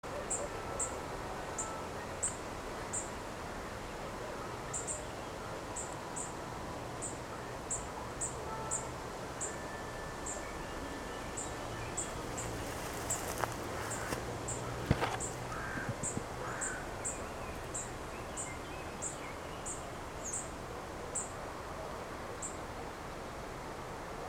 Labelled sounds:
Hawfinch (Coccothraustes coccothraustes)
- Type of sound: begging call, call
- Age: adult, juvenile
- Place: Cheboksary, Gorod Cheboksary, Chuvashia, Russian Federation
- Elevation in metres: 140
- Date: 2020-06-21 17:30